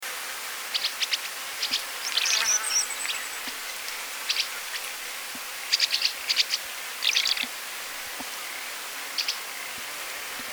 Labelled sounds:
Tree Martin (Petrochelidon nigricans)
- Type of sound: call, flight call
- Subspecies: nigricans
- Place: Melaleuca, Southwest NP Tas, Australia
- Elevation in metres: 0
- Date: 2015-10-31 11:29